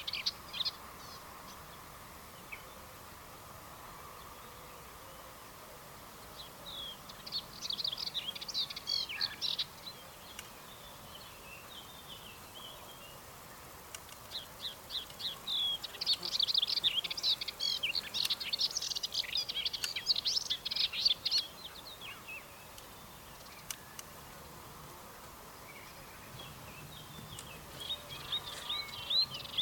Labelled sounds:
Melodious Warbler (Hippolais polyglotta)
- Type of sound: song